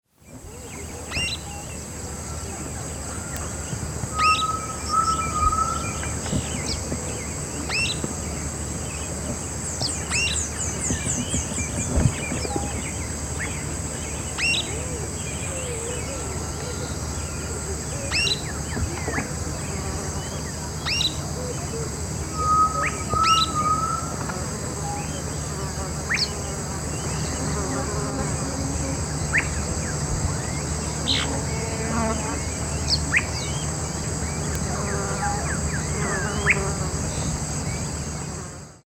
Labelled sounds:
Undulated Tinamou (Crypturellus undulatus)
- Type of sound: song
- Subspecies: yapura
- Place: Orellana: river island at Añangu, Ecuador
- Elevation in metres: 220
- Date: 1991-12-15 11:30